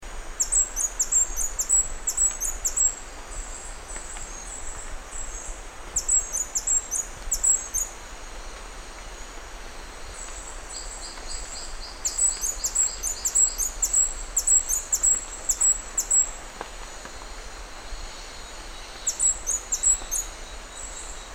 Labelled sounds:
Charming Hummingbird (Polyerata decora)
- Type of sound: song
- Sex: male
- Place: Bosque del Rio Tigre Lodge, Osa Peninsula, Costa Rica
- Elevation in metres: 130
- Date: 2013-06-27 16:56
- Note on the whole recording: On target: individual #2 at the lek adjacent to the lodge. Singing from a perch 10-15m above the ground at a forest light gap. Individuals 1 & 2 seemed to be disputing a territorial boundary. Last twittering call at the end given in flight as it chased individual #1